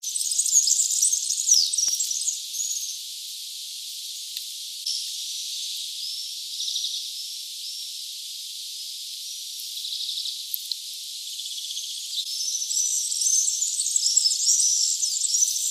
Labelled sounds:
Common Swift (Apus apus)
- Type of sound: flight call
- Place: La Monnerie-le-Montel, Puy-de-Dome, Auvergne, France
- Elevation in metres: 550
- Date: 2013-06-19 20:30